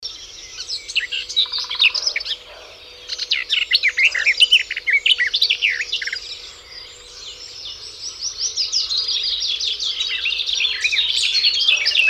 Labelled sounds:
Garden Warbler (Sylvia borin)
- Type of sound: song
- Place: Elferinkshave, Haaksbergen, Overijssel, Netherlands
- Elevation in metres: 40
- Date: 2020-04-27 07:55